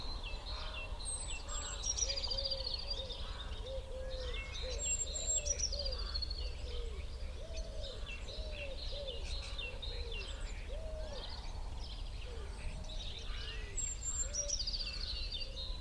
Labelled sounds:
Eurasian Blue Tit (Cyanistes caeruleus)
- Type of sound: call
- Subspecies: obscurus
- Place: Ryedale District (near Helperthorpe), North Yorkshire, England, United Kingdom
- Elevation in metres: 80
- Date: 2019-02-10 07:45